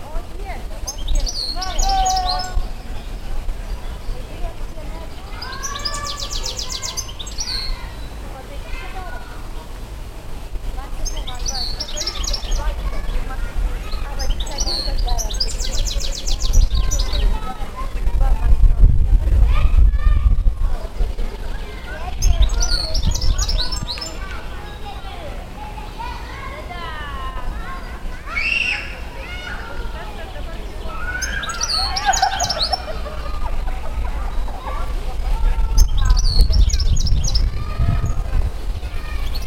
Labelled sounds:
European Goldfinch (Carduelis carduelis)
- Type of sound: song